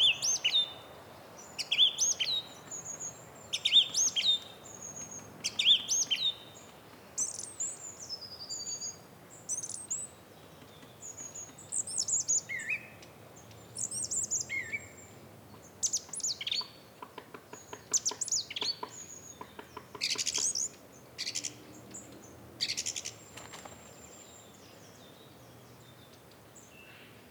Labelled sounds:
Song Thrush (Turdus philomelos)
- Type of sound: song